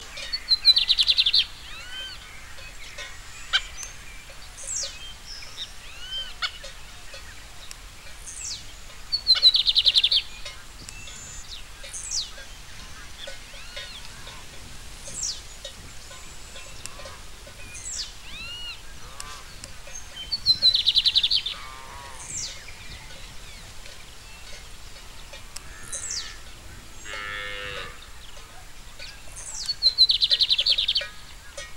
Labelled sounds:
Lined Seedeater (Sporophila lineola)
- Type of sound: song
- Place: Salgueiro area, Pernambuco, Brazil
- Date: 2004-01-28 14:00
- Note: ID certainty 100%. (Archiv. tape 303 side B track 15 seq. A)